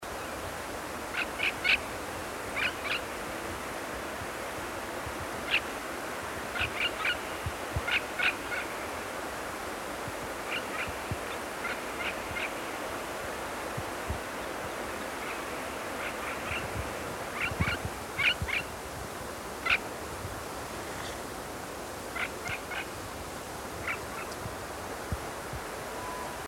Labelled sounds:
Scaly-naped Amazon (Amazona mercenarius)
- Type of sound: flight call
- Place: Antioquia: Páramo de Frontino, Colombia
- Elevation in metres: 3150
- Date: 2004-08-14 17:50
- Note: Tape ref. B 284-290